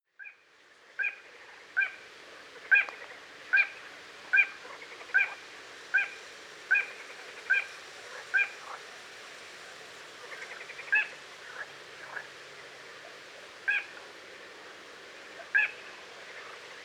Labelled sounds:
Little Crake (Zapornia parva)
- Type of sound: song
- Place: Wetering, Wetering (near Nederland), Steenwijkerland, Overijssel, Netherlands
- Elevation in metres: 0
- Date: 2021-06-04 23:38